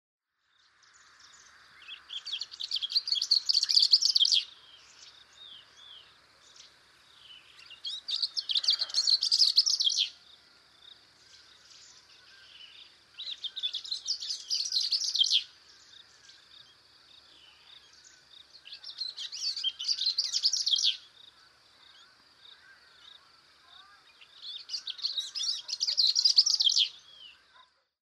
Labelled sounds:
Cape Grassbird (Sphenoeacus afer)
- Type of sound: song
- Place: Creighton area, Kwazulu-Natal, South Africa
- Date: 2014-10-27 18:00